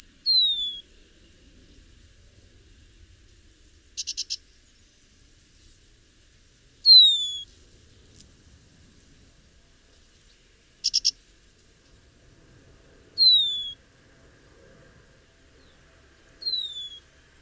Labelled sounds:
Lesser Goldfinch (Spinus psaltria)
- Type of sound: call
- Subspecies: psaltria
- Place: Nabor Carillo, Estado de México, Mexico
- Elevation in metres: 2200
- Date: 2018-07-24 10:30